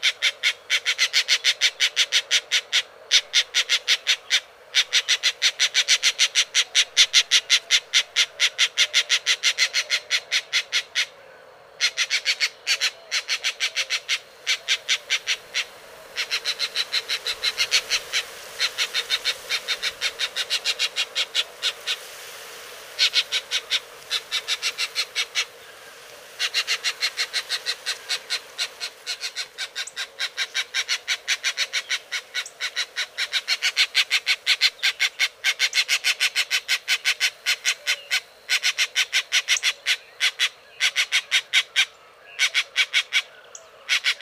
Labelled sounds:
Green Jay (Cyanocorax luxuosus)
- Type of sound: call